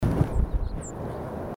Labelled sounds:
Savannah Sparrow (Passerculus sandwichensis)
- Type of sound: flight call
- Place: Griffith Park (near Los Angeles), Los Angeles County, California, United States
- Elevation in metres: 300
- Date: 2022-10-08 08:30